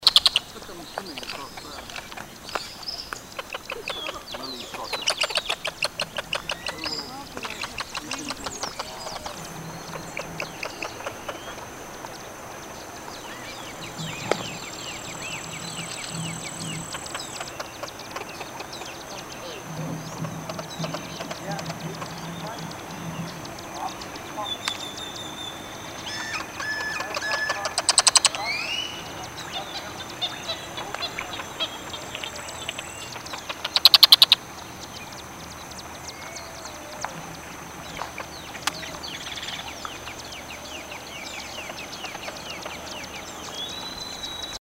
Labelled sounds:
Northern Jacana (Jacana spinosa)
- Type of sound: call
- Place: CATIE campus, Turrialba, Costa Rica
- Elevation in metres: 600
- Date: 2014-01-08 15:30
- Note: From a pair of birds with four chicks moving around some lily pads